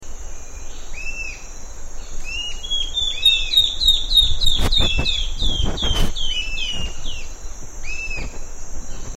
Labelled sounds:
Olivaceous Woodcreeper (Sittasomus griseicapillus)
- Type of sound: song
- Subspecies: amazonus
- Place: Presidente Figueiredo, Amazonas, Brazil
- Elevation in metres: 50
- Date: 2010-07-23 17:00